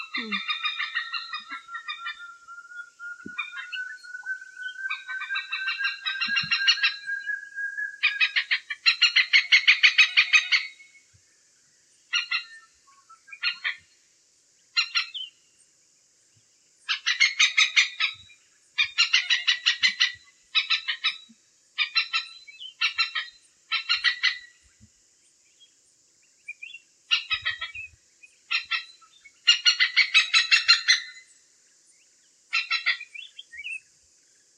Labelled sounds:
Oriental Pied Hornbill (Anthracoceros albirostris)
- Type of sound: call
- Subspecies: albirostris
- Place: Kaeng Krachan National Park, Ban Krang, KM 15-18, Phetchaburi, Thailand
- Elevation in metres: 320
- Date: 2015-03-12 10:00